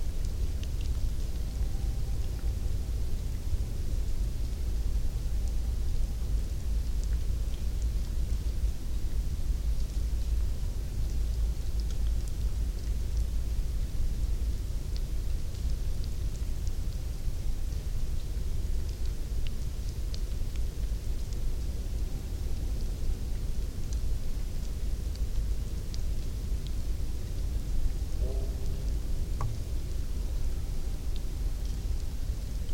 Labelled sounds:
Ural Owl (Strix uralensis)
- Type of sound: song